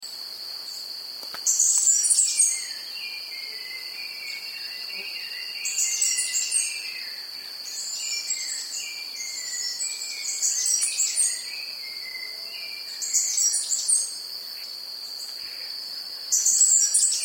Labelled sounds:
Sooty Grassquit (Asemospiza fuliginosa)
- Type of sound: call, song
- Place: campo mourao, paraná, Brazil
- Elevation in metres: 640
- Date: 2012-11-01 6:54